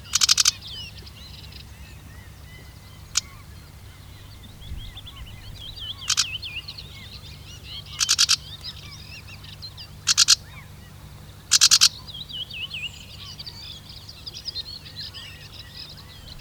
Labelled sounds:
Sedge Warbler (Acrocephalus schoenobaenus)